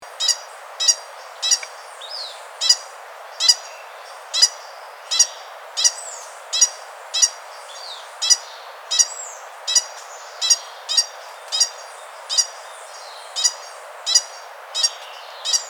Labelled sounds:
Green Hermit (Phaethornis guy)
- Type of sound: lekking
- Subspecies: apicalis
- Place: Parque Nacional Podocarpus, sector Rio Bombuscaro, Zamora-Chinchipe, Ecuador
- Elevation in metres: 1000
- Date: 2007-12-22 06:30